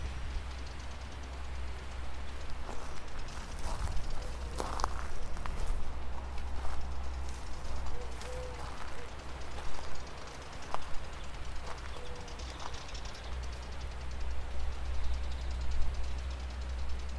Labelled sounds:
Sardinian Warbler (Curruca melanocephala)
- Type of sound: song, subsong
- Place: Baix Camp (near Cambrils), Tarragona, Catalunya, Spain
- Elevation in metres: 0
- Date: 2020-06-13 11:30